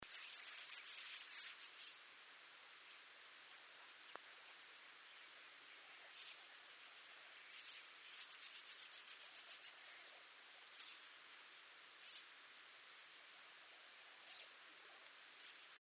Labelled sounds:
Vinous-breasted Starling (Acridotheres burmannicus)
- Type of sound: call
- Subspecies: burmannicus
- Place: Myanmar near Bagan (within 10km), Myanmar
- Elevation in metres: 100
- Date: 2014-12-02 16:42